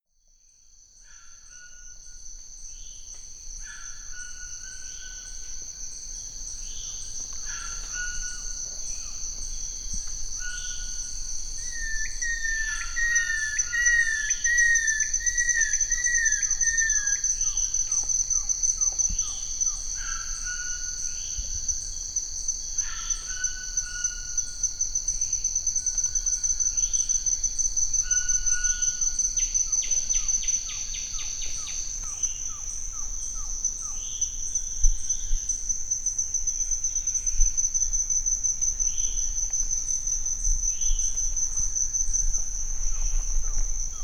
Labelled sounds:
Black-throated Antshrike (Frederickena viridis)
- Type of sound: song
- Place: Reserva Florestal Adolpho Ducke, Manaus, Amazonas, Brazil
- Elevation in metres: 80
- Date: 2015-07-28 06:00
- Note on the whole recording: ID 100% certain; no filter; primary terra firme forest (PPBio grid), bird was 3m away, 1,5m from the ground, moving around the understory